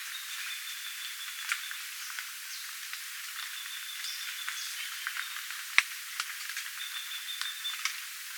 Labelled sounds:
Sharpe's Akalat (Sheppardia sharpei)
- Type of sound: call
- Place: Dibililo camp, Mafwemiro forest, Mpwapwa, Dodoma Region, Tanzania
- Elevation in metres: 1972
- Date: 2019-06-03 07:13